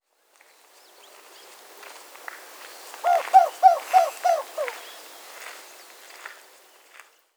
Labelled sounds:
White-throated Tapaculo (Scelorchilus albicollis)
- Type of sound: song
- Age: adult
- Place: Quebrada de Cordova, Chile
- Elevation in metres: 50
- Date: 2023-12-15 06:30
- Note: ZOOM0001_Tr1 - Tapaculo - Canto 1.wav